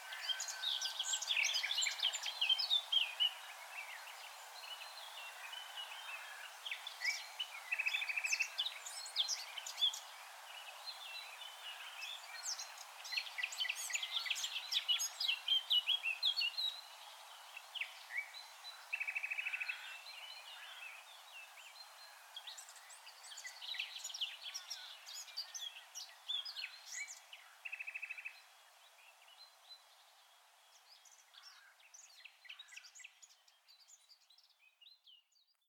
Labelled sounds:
Eurasian Blackcap (Sylvia atricapilla)
- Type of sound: song